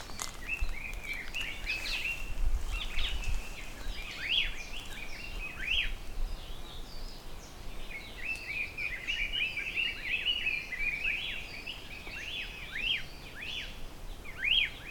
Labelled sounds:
Hawaii Elepaio (Chasiempis sandwichensis)
- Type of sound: call, song
- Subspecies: ridgwayi
- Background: Omao (Myadestes obscurus)
- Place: Kipuka Ainahou, Pu'u O'o Trail, Hawaii County, Hawaii, United States
- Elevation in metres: 1800
- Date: 2015-06-12 11:00